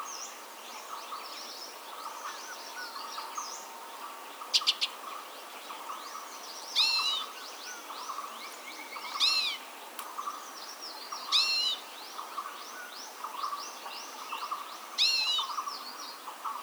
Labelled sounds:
Vietnamese Greenfinch (Chloris monguilloti)
- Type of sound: call